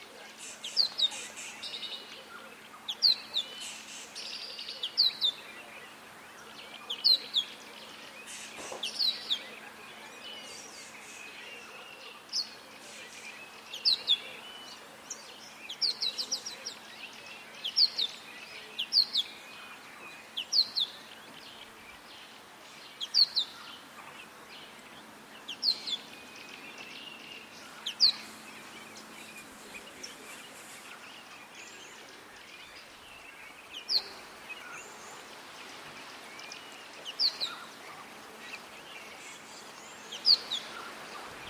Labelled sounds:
Amethyst Sunbird (Chalcomitra amethystina)
- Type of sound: song